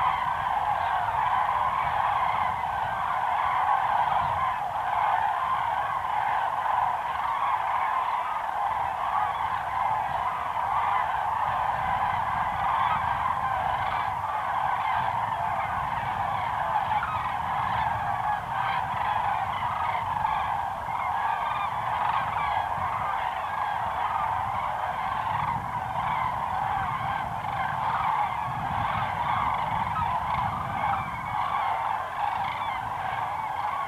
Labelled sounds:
Common Crane (Grus grus)